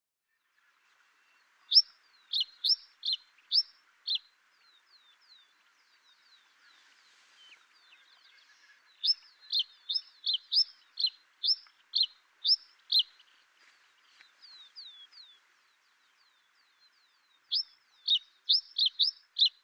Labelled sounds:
Patagonian Sierra Finch (Phrygilus patagonicus)
- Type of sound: song
- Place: Porvenir, XII Región, Chile
- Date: 2018-12-12 07:00